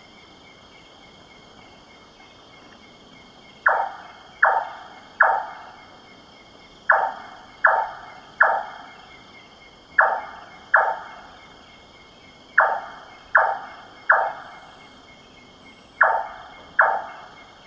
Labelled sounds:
Large-tailed Nightjar (Caprimulgus macrurus)
- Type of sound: song